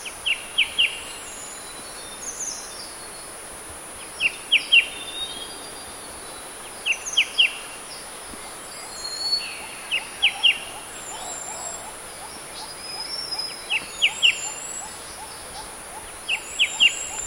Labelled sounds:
Blyth's Shrike-babbler (Pteruthius aeralatus)
- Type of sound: song
- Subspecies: robinsoni
- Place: Gunung Alab Resort, Crocker Range NP, Sabah, Borneo, Malaysia
- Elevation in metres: 1600
- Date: 2013-08-15 07:30